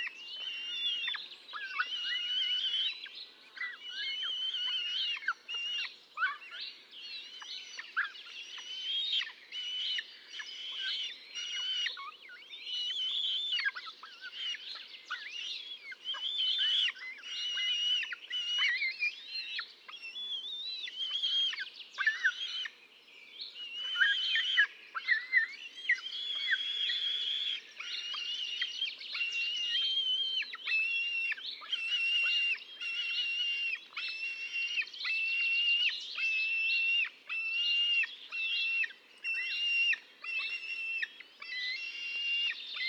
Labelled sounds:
White-tailed Eagle (Haliaeetus albicilla)
- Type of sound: begging call